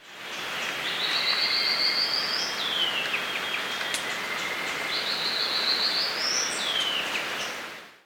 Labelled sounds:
Black-breasted Boatbill (Machaerirhynchus nigripectus)
- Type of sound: song
- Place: near Kumul Lodge, Enga province, Papua New Guinea
- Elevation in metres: 2400
- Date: 2012-07-24 08:30